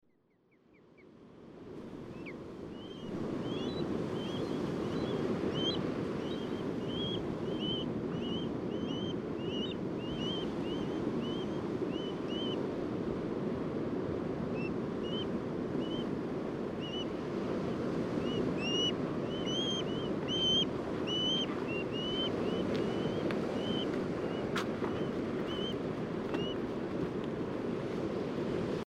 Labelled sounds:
Western Osprey (Pandion haliaetus)
- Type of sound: alarm call
- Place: Duba, Tabuk Province, Saudi Arabia
- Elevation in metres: 10
- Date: 2020-10-10 10:00